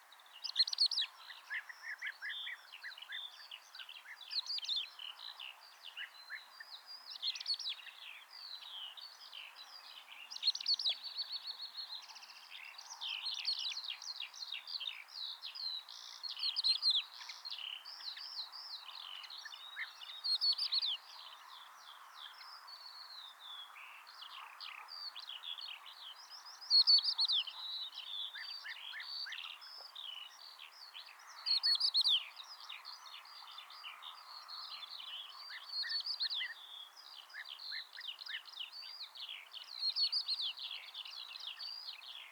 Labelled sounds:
Crested Lark (Galerida cristata)
- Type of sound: call, song
- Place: Gmina Jerzmanowa (near Glogow), Głogów County, Lower Silesian Voivodeship, Poland
- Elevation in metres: 140
- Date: 2021-06-05 19:15
- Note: sandpit